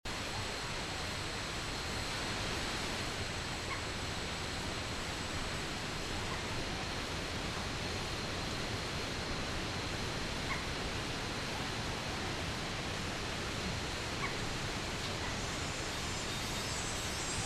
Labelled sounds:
Pompadour Cotinga (Xipholena punicea)
- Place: PNN Chiribiquete, cuñaré, Colombia
- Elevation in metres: 350
- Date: 2000-01-11